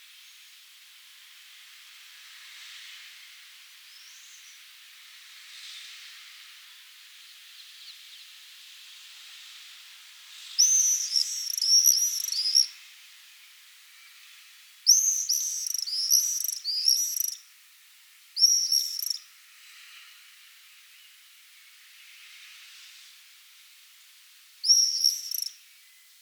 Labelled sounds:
Common Swift (Apus apus)
- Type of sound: call